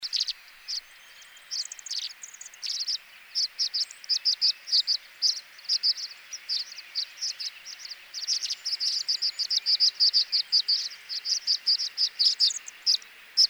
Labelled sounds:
Tree Swallow (Tachycineta bicolor)
- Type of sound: song
- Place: Lower Moreland (near Huntingdon Valley), Montgomery, Pennsylvania, United States
- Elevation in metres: 40
- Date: 2015-04-18 07:39
- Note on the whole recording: 5 birds interacting in flight